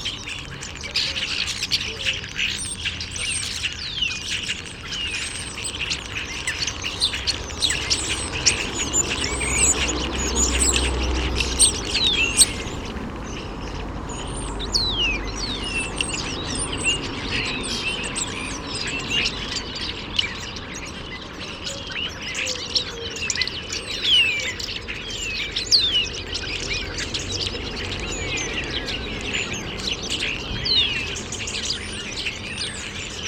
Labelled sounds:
Common Starling (Sturnus vulgaris)
- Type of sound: song